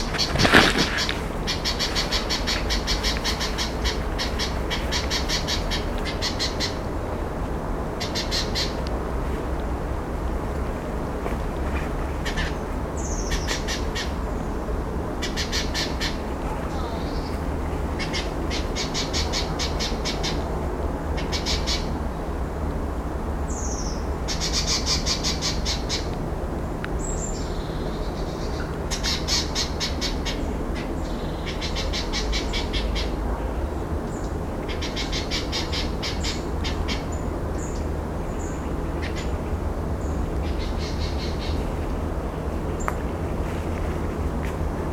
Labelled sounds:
Icterine Warbler (Hippolais icterina)
- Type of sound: alarm call